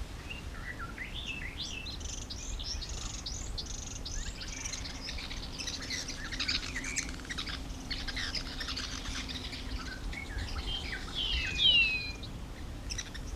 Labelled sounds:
South African Cliff Swallow (Petrochelidon spilodera)